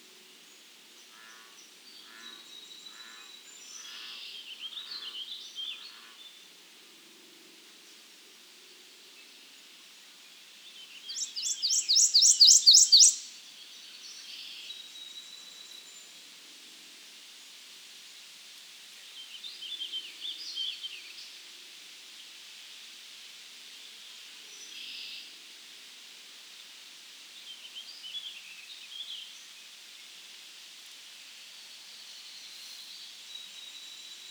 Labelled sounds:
Prothonotary Warbler (Protonotaria citrea)
- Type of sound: song